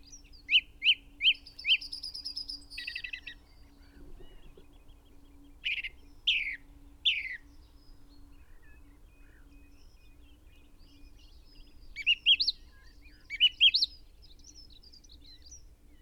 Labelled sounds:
Song Thrush (Turdus philomelos)
- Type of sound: song